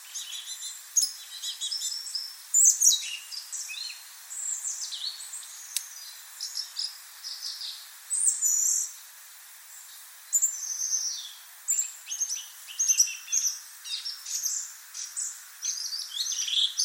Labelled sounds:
Song Thrush (Turdus philomelos)
- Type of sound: duet, song
- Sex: male
- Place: Centro Urbano de Santo Tirso, Porto, Portugal
- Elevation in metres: 70
- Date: 2022-06-21 13:03